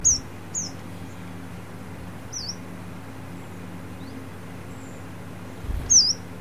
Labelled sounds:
Yellow-browed Warbler (Phylloscopus inornatus)
- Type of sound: call
- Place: Straumsbukta SNI, Norway
- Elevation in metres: 25
- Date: 2011-06-24 12:00
- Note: Zoom H4n internal mics, call when released from hand